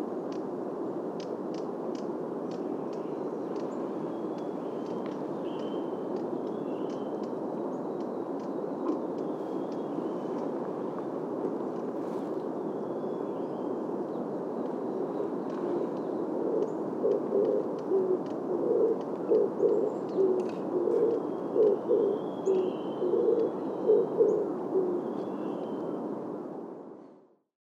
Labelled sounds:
Oriental Turtle Dove (Streptopelia orientalis)
- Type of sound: call